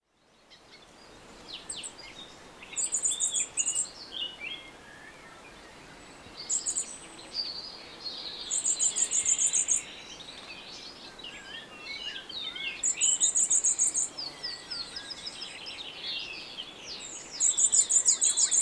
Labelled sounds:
Goldcrest (Regulus regulus)
- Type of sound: alarm call, begging call
- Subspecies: azoricus
- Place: Povoaçao, S.Miguel, Açores, Portugal
- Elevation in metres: 400
- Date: 2015-07-04 12:30